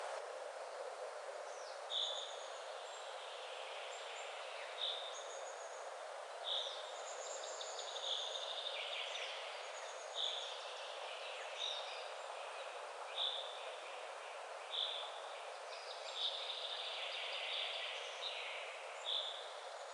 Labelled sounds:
Common Chaffinch (Fringilla coelebs)
- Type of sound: call, song
- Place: Fischach (near Augsburg), Schwaben, Bayern, Germany
- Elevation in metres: 500
- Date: 2016-06-25 12:00
- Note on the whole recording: in mixed forest --sound was trapped .(hab.2b) ...vielen dank an 'katha u. max', die meinen recorder vorort brachten!